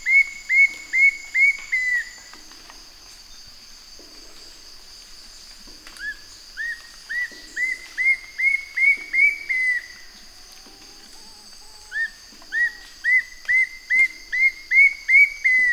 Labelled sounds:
Citron-bellied Attila (Attila citriniventris)
- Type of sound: song